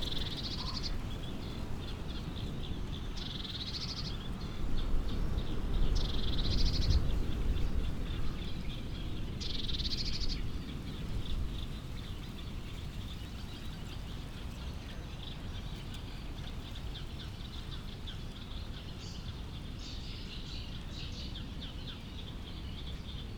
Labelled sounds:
Cetti's Warbler (Cettia cetti)
- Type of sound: song